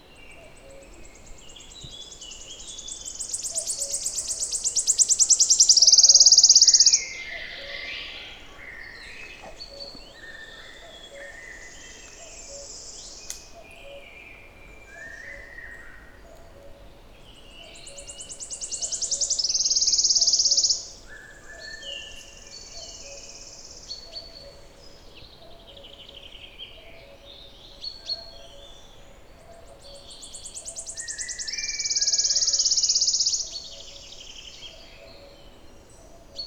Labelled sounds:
Wood Warbler (Phylloscopus sibilatrix)
- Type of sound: song